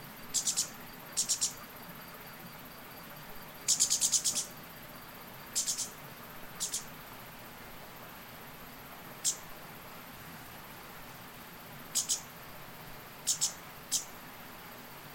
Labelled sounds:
Star-throated Antwren (Rhopias gularis)
- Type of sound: call
- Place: Rio Bonito de Baixo - Nova Friburgo - RJ, Brazil
- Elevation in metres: 850
- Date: 2016-06-04 16:30
- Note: Bushes by the brook at the edge of montane forest